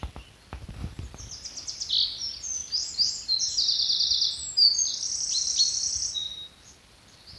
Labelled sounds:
Eurasian Wren (Troglodytes troglodytes)
- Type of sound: song
- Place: Rohrbach bei Mattersburg, Mattersburg District, Burgenland, Austria
- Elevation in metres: 380
- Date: 2022-03-17 09:00